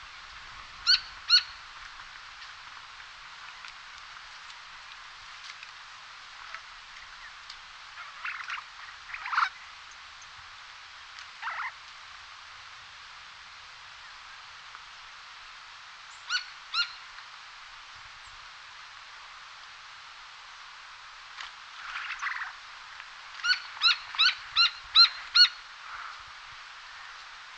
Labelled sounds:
Gila Woodpecker (Melanerpes uropygialis)
- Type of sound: call